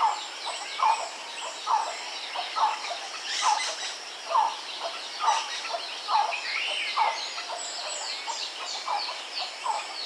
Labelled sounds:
Cebu Hawk-Owl (Ninox rumseyi)
- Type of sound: call
- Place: Nug-As Forest, Alcoy, Cebu, Central Visayas, Philippines
- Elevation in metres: 750
- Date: 2020-03-02 05:46